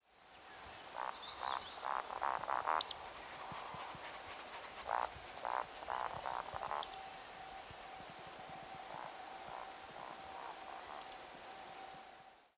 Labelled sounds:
Eurasian Woodcock (Scolopax rusticola)
- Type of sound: flight call, nocturnal flight call, song
- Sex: male
- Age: adult
- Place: Ylojarvi (near Mutala), Tampere, Pirkanmaa, Finland
- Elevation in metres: 100
- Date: 2020-06-08 23:30